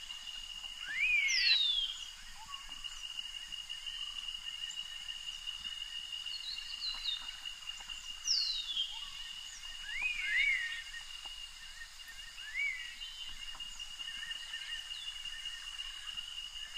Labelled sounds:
Slender-billed Greenbul (Stelgidillas gracilirostris)